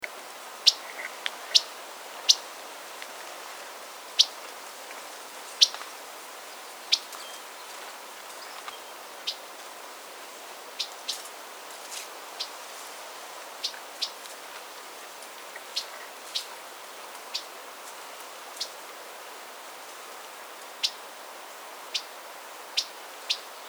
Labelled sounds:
Red-breasted Chat (Granatellus venustus)
- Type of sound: call
- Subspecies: venustus
- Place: Cañon del Sumidero, Chiapas, Mexico
- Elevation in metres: 1200
- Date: 2015-03-21 16:30